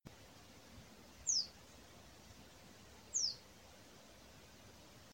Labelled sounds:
Common Reed Bunting (Emberiza schoeniclus)
- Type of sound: call
- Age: adult
- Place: Beravci, Općina Velika Kopanica, Brodsko-posavska županija, Croatia
- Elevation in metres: 80
- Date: 2020-12-16 07:00